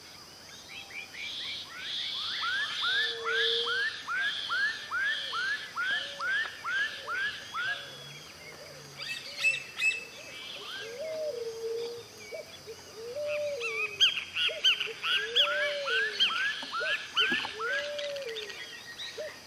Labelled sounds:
Black-capped Donacobius (Donacobius atricapilla)
- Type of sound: song
- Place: Condomínio Mansões do Araguaia - Nova Crixás, Goiás, Brazil
- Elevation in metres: 240
- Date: 2023-10-14 6:35